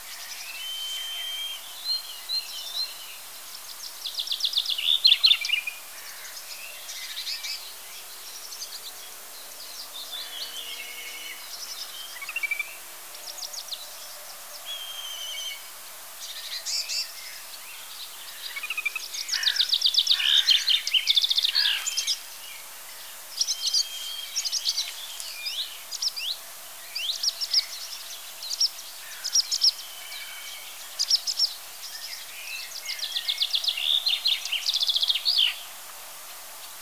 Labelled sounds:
Black Kite (Milvus migrans)
- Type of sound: call